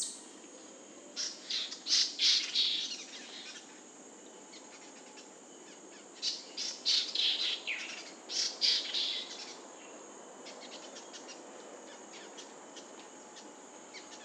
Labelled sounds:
Pin-striped Tit-Babbler (Mixornis gularis)